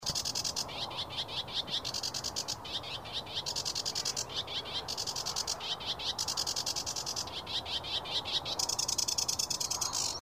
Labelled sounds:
Sedge Warbler (Acrocephalus schoenobaenus)
- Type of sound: song
- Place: Arcot Pond, Northumberland, United Kingdom
- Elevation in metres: 64
- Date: 2011-04-20 20:00